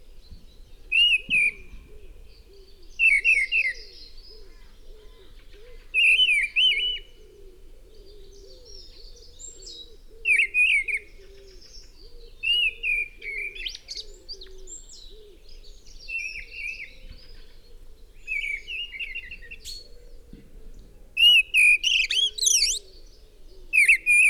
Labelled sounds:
Mistle Thrush (Turdus viscivorus)
- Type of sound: song